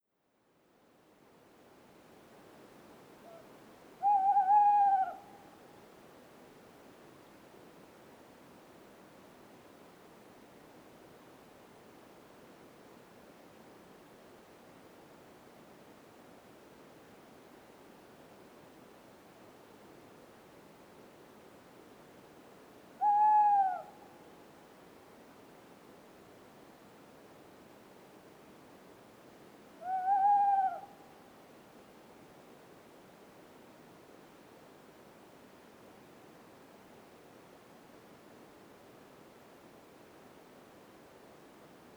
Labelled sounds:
Tawny Owl (Strix aluco)
- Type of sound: song
- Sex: male
- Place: Suureranna küla (near Suureranna), Hiiumaa vald, Hiiu maakond, Estonia
- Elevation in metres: 10
- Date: 2022-05-01 23:30
- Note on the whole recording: Typical song. HPF NR. Same as XC723458